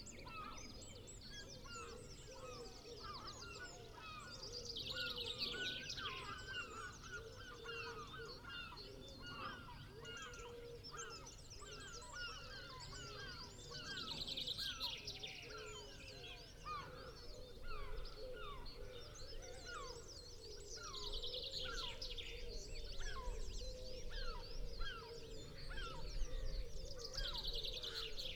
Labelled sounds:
European Herring Gull (Larus argentatus)